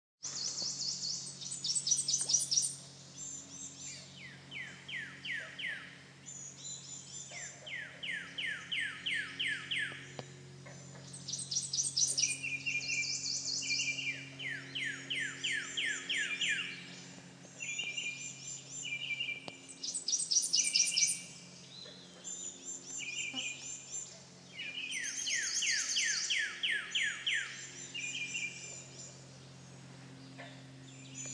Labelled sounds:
Prothonotary Warbler (Protonotaria citrea)
- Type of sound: song
- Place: Duck Creek Township (near Puxico), Stoddard County, Missouri, United States
- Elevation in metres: 100
- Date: 2015-05-28 08:30
- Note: Seen right above me on boardwalk. Perched on branch overhanging the the water. It sang and I immediately noticed it did not sound right. Thought it may be sick or injured, but other people have said they hear this type variation occasionally